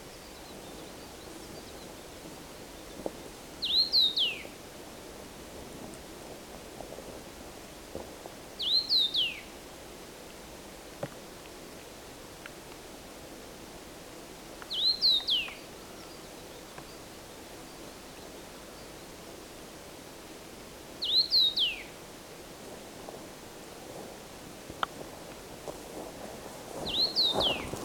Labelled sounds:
Common Rosefinch (Carpodacus erythrinus)
- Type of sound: song